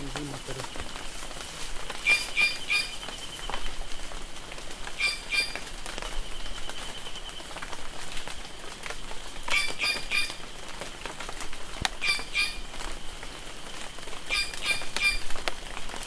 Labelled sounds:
Inca Jay (Cyanocorax yncas)
- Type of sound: song